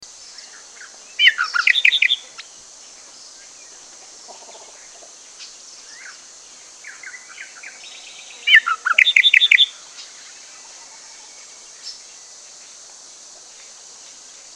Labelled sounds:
Lesser Swamp Warbler (Acrocephalus gracilirostris)
- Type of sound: song
- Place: Liwonde NP opposite Mvuu camp, Balaka, Southern Region, Malawi
- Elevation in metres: 480
- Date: 2015-06-07 09:39
- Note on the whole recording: Same bird as XC365367. This appeared to be a large Acrocephalus warbler, singing from inside a very dense palm-like plant at the edge of the river. I glimpsed it a few times, but never saw it well. It had a very long bill, red gape when singing and seemed to have a fairly prominent pale supercilium. At the time I thought it could have been Basra Reed Warbler, but it does not fit that species (based on sounds on XC). But it also does not seem to fit other larger Acrocephalus songs on the site